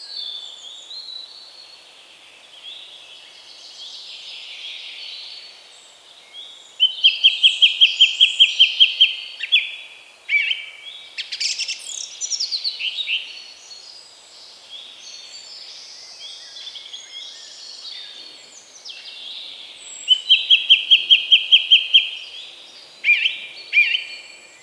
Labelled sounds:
Song Thrush (Turdus philomelos)